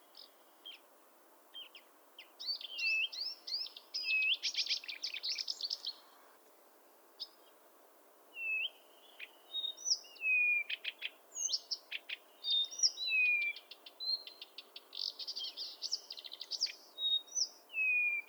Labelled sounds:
Blyth's Reed Warbler (Acrocephalus dumetorum)
- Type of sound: song